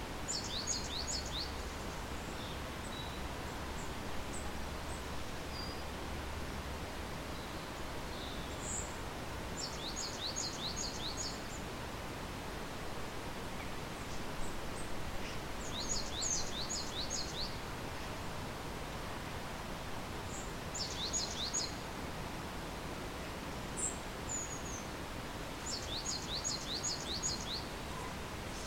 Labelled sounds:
Coal Tit (Periparus ater)
- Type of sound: song